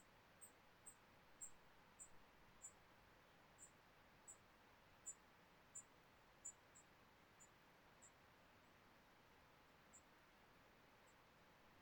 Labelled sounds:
Spotted Flycatcher (Muscicapa striata)